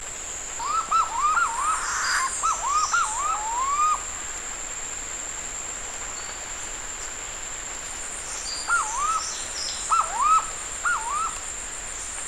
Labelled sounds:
Purple-throated Fruitcrow (Querula purpurata)
- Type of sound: song
- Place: Rio Grande area, Bolivar, Venezuela
- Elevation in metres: 100
- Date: 2002-07-23 10:00
- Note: ID certainty 100%. (Archiv. tape 151 side B track 12 seq. B)